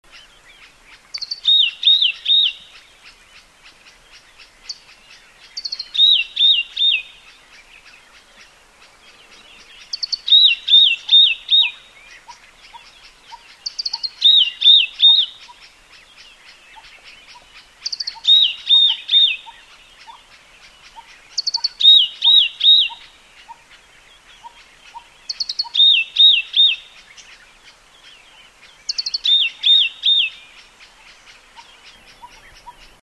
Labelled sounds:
White-browed Scrub Robin (Cercotrichas leucophrys)
- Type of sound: song
- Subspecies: zambesiana
- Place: Rwakobo Lodge, Uganda
- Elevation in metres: 1325
- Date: 2015-09-11 10:09